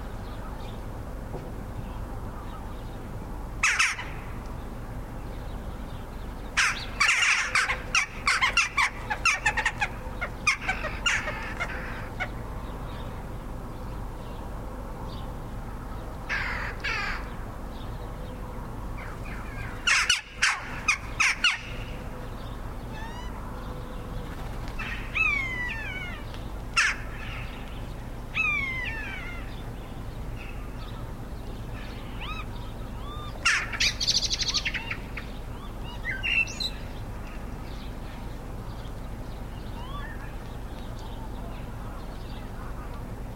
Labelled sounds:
Western Jackdaw (Coloeus monedula)
- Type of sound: call